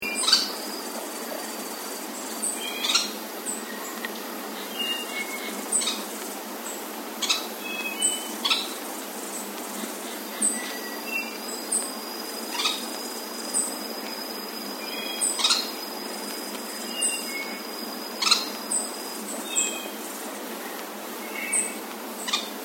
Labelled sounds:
Striped Treehunter (Thripadectes holostictus)
- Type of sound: call
- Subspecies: moderatus
- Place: Old rd Cochabamba - V. Tunari, Camp 3; Carrasco NP, Cochabamba, Bolivia
- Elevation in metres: 1500
- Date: 1996-08-23 8:37